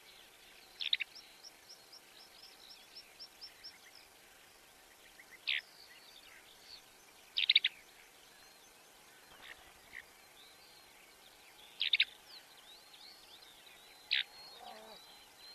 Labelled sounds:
Eurasian Skylark (Alauda arvensis)